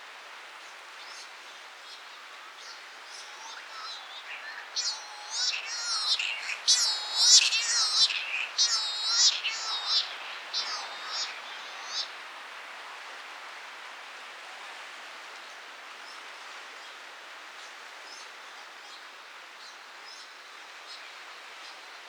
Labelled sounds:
Scopoli's Shearwater (Calonectris diomedea)